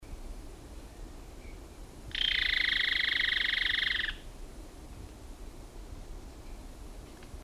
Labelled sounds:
Ash-colored Tapaculo (Myornis senilis)
- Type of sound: Song
- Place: Finca Yerbabuenal (sobre Toche), canon del rio Toche, Tolima, Ecuador
- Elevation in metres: 2400
- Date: 1998-06-22 16:07